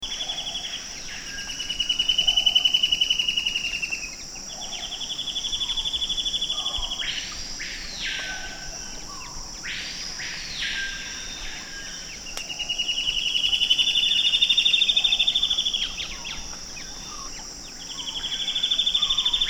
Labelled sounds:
Spot-winged Antbird (Myrmelastes leucostigma)
- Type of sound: call, song
- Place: Saracá Taquera National Forest, State of Pará, Brazil
- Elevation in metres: 170
- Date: 2020-10-26 11:30